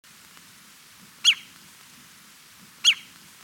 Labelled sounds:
Marsh Sandpiper (Tringa stagnatilis)
- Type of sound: song
- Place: Vietnam Xuan Thuy, Vietnam